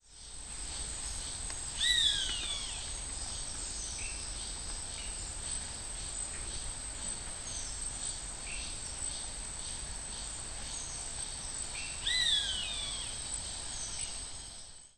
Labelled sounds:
Roadside Hawk (Rupornis magnirostris)
- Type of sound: call
- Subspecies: magnirostris
- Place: Rio Silanche, Pedro Vicente Maldonado, Pichincha, Ecuador
- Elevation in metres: 400
- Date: 2015-02-20 18:00